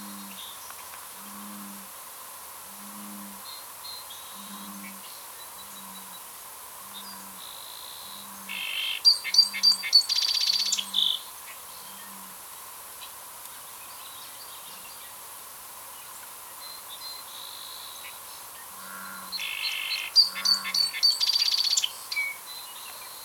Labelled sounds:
Song Sparrow (Melospiza melodia)
- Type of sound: song